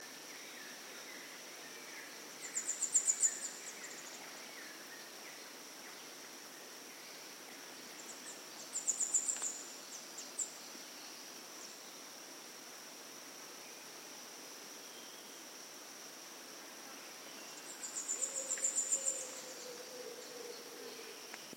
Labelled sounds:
Black-breasted Myzomela (Myzomela vulnerata)
- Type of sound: call
- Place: Melihara, near Los Palos, East Timor
- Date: 2005-05-14